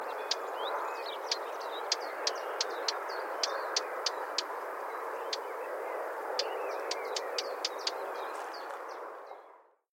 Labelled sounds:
Subalpine Warbler (Sylvia cantillans)
- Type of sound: call
- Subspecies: iberiae
- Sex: male
- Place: Leuk, Leuk, Wallis, Switzerland
- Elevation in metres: 1000
- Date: 2017-06-02 20:15